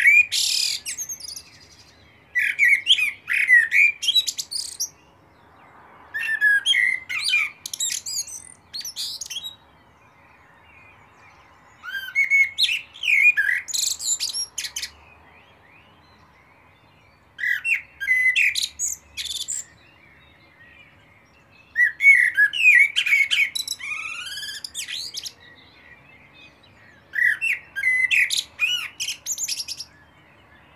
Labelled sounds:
Common Blackbird (Turdus merula)
- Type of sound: song